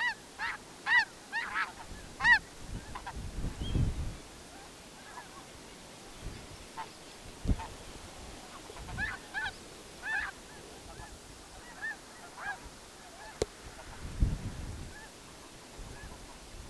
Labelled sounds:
Snow Goose (Anser caerulescens)
- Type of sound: call